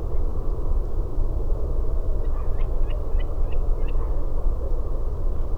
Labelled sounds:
Common Snipe (Gallinago gallinago)
- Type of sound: song
- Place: Tacumshin Lake (East End), County Wexford, Ireland
- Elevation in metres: 0
- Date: 2024-01-07 23:30